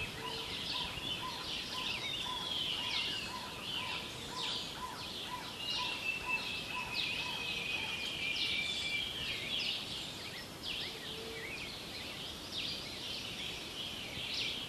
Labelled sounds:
Pale-browed Tinamou (Crypturellus transfasciatus)
- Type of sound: song